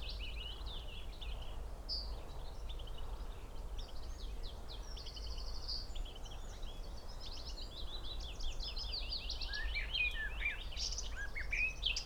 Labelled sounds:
Eurasian Blackcap (Sylvia atricapilla)
- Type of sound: song